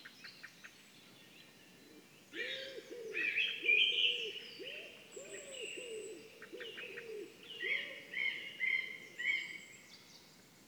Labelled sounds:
Song Thrush (Turdus philomelos)
- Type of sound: song